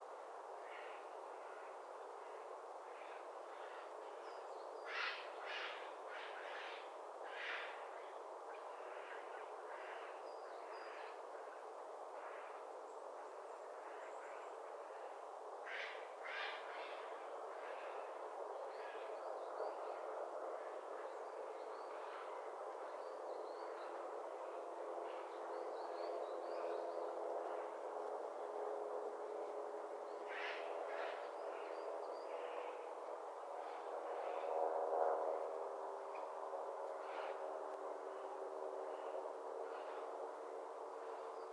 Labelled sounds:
Eurasian Jay (Garrulus glandarius)
- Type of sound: call
- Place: Stadtwald Augsburg, WEST OF LANGES GERÄUMT, Germany
- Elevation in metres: 500
- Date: 2015-08-06 07:30